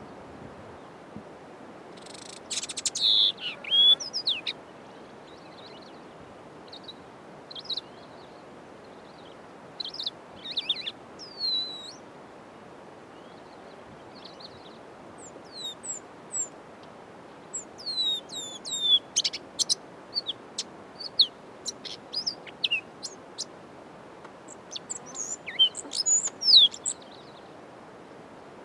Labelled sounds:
Sabota Lark (Calendulauda sabota)